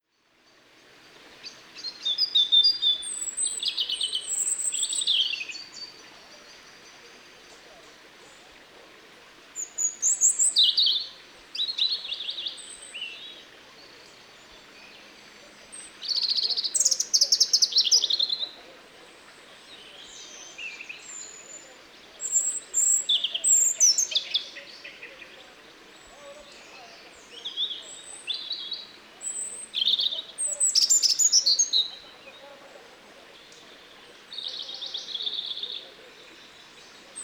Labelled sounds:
European Robin (Erithacus rubecula)
- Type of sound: song
- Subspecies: witherbyi
- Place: Feija National Park, Ain Draham, Jendouba, Tunisia
- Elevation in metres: 750
- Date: 2015-05-12 19:30